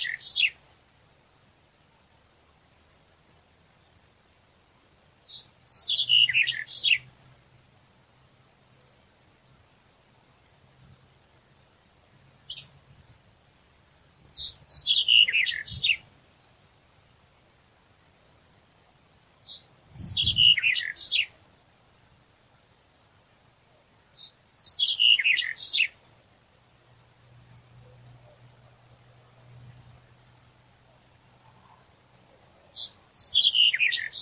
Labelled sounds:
Black-headed Bunting (Emberiza melanocephala)
- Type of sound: song